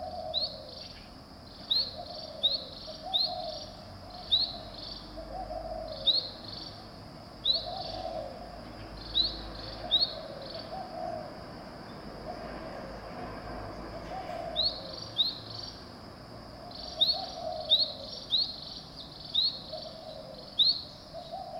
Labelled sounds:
White-rumped Munia (Lonchura striata)
- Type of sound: call, flight call
- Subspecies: swinhoei
- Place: Tianlin Community, Shanghai, China
- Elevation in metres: 10
- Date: 2022-08-30 05:23
- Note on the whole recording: Sony PCM-D10 as a birdsong monitor individual(s) flew near and perched just outside the window